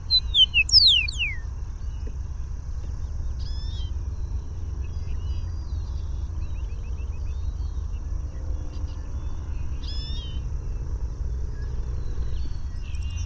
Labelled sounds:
Eastern Meadowlark (Sturnella magna)
- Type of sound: song
- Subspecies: auropectoralis
- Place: Lerma, Estado de México, Mexico
- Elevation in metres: 2600
- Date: 2017-07-12 08:30
- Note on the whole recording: wildtronics mono amplified DR05 audacity Normalized -3db